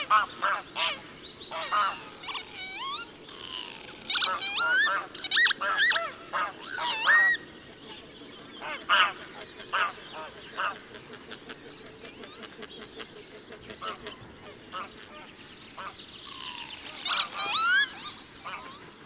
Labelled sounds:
Northern Lapwing (Vanellus vanellus)
- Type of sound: song